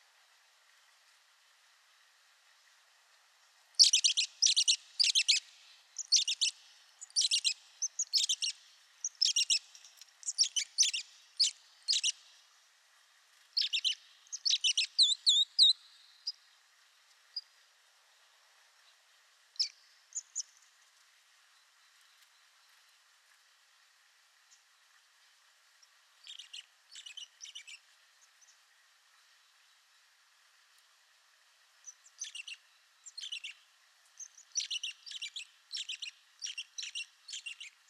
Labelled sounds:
Verdin (Auriparus flaviceps)